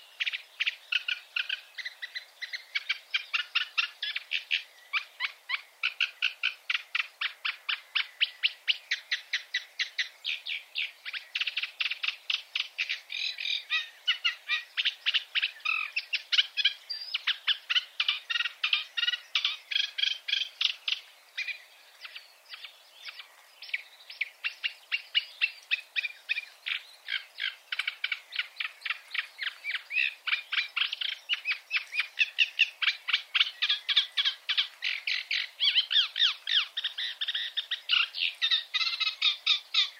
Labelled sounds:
Eurasian Reed Warbler (Acrocephalus scirpaceus)
- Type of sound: song